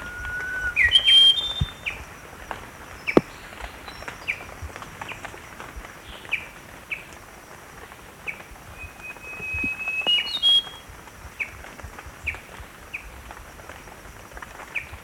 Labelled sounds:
Shade Bush Warbler (Horornis parens)
- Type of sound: song